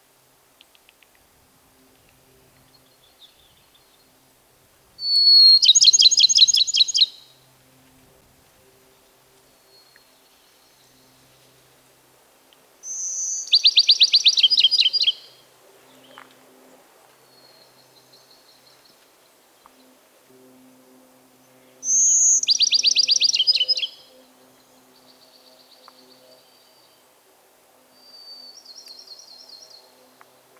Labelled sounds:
Bachman's Sparrow (Peucaea aestivalis)
- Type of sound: song